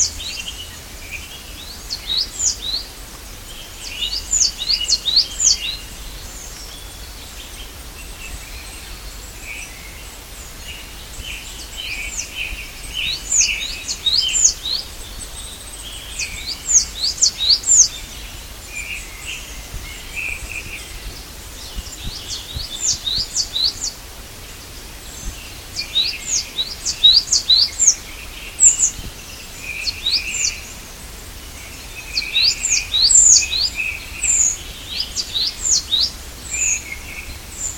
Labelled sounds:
Coal Tit (Periparus ater)
- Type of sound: song